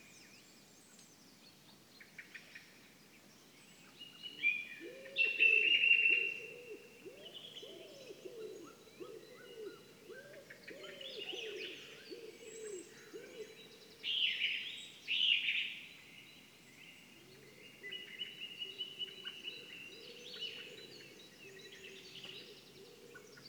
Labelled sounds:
Song Thrush (Turdus philomelos)
- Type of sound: song